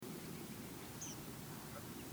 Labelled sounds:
Tree Pipit (Anthus trivialis)
- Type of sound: flight call
- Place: Harden Quarries, Penistone, South Yorkshire, England, United Kingdom
- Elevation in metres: 400
- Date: 2016-10-16 07:40
- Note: Flight call from a late migrant